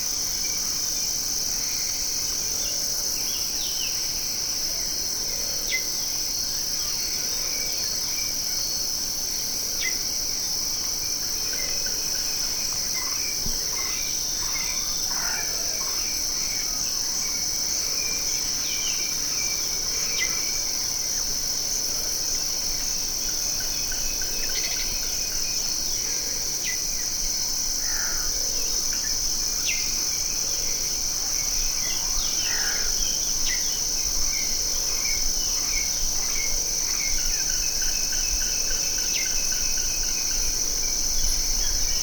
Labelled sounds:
Cockerell's Fantail (Rhipidura cockerelli)
- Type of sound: call